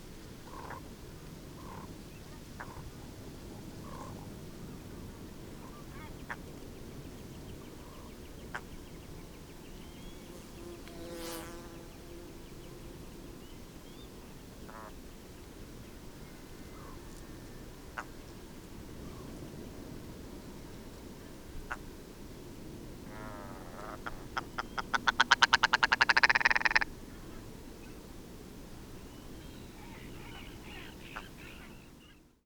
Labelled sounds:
Willow Ptarmigan (Lagopus lagopus)